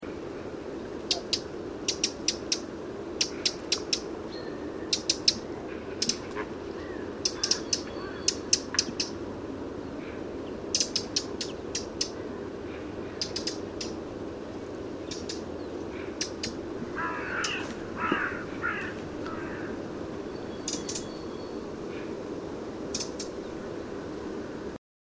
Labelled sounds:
Eurasian Wren (Troglodytes troglodytes)
- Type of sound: alarm call
- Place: Meyzieu, Rhône, Auvergne-Rhône-Alpes, France
- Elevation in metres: 190
- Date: 2019-01-06 08:30